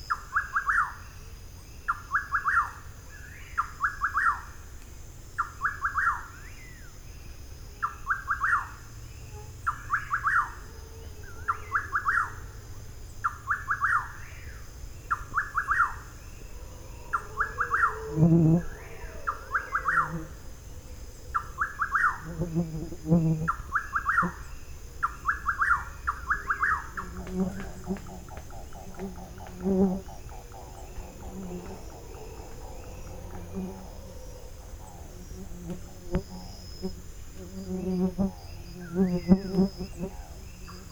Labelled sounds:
Rufous Nightjar (Antrostomus rufus)